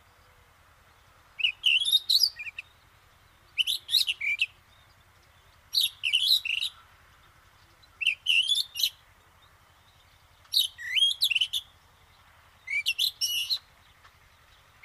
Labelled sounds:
Rufous-tailed Scrub Robin (Cercotrichas galactotes)
- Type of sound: song